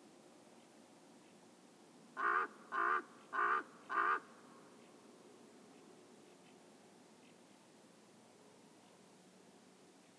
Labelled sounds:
Brown-necked Raven (Corvus ruficollis)
- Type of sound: call